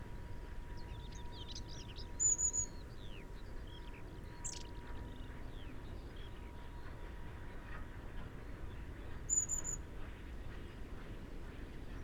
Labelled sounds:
Long-tailed Tit (Aegithalos caudatus)
- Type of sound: call
- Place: Ryedale District (near West Lutton), North Yorkshire, England, United Kingdom
- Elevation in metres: 100
- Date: 2017-05-01 07:37